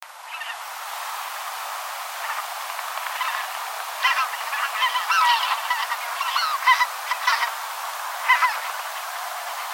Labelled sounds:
Greater White-fronted Goose (Anser albifrons)
- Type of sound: call
- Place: Philomath Sewage Ponds, Philomath, Benton County, Oregon, United States
- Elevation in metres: 80
- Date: 2020-10-09 15:32